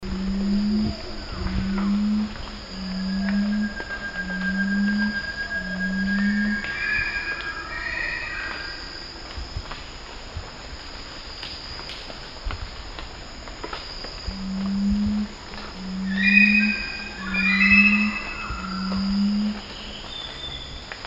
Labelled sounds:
Goliath Coucal (Centropus goliath)
- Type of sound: call
- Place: north of Weda Resort, Central Halmahera, North Maluku (approx location), Indonesia
- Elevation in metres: 120
- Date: 2014-08-24 08:57